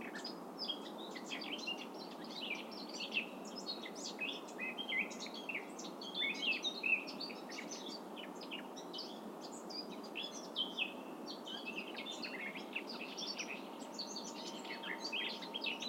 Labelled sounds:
Eurasian Blackcap (Sylvia atricapilla)
- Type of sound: song